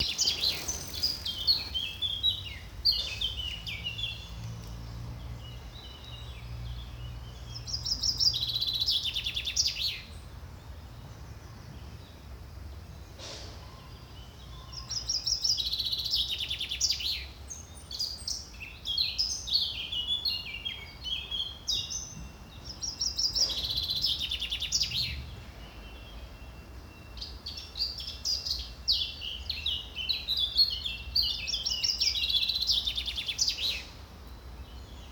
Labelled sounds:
Eurasian Blackcap (Sylvia atricapilla)
- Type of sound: song
- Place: Baden-Württemberg (near Freiburg im Breisgau), Freiburg, Baden-Württemberg, Germany
- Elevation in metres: 240
- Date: 2017-06-02
- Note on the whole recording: Bird sitting in the canopy; with Common Chaffinch and Eurasian Nuthatch